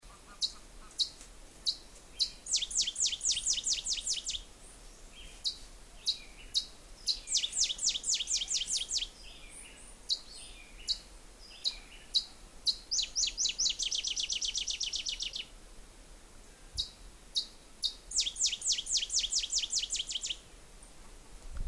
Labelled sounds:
Moustached Brushfinch (Atlapetes albofrenatus)
- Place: Reserva Rogitama (Arcabuco), Colombia
- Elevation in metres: 2650
- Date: 2011-02-24 9:40